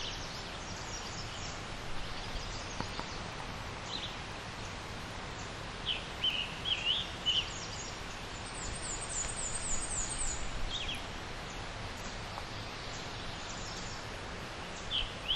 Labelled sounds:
Scarlet Tanager (Piranga olivacea)
- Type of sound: song